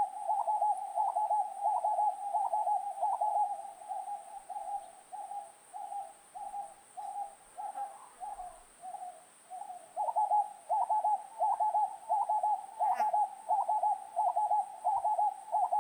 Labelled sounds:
Vinaceous Dove (Streptopelia vinacea)